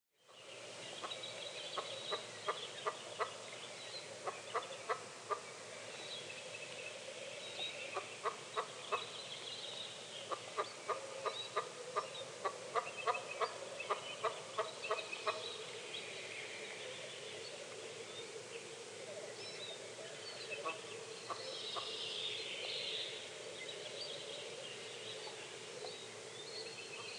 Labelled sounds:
Western Capercaillie (Tetrao urogallus)
- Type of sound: call
- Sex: female
- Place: Östervåla area, Uppland, Sweden
- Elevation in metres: 60
- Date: 2013-04-21 05:30
- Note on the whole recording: Female calling from a pine tree above a lek